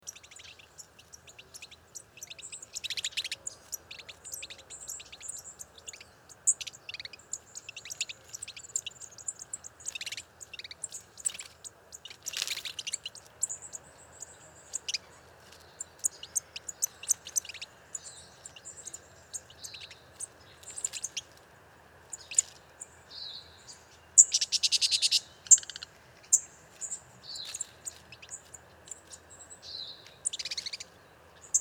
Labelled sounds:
Tasmanian Scrubwren (Sericornis humilis)
- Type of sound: call
- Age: adult
- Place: Bakers Beach, Tasmania, Australia
- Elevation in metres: 10
- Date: 2020-06-29 09:00
- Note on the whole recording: A group of birds foraging and chasing each other in the undergrowth with low notes and occasionally louder high pitched notes and chatter